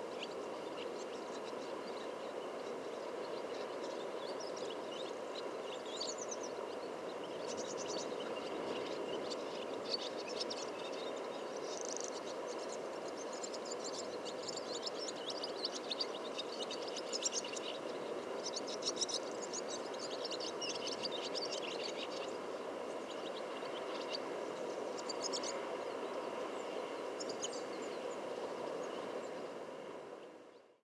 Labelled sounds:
Barn Swallow (Hirundo rustica)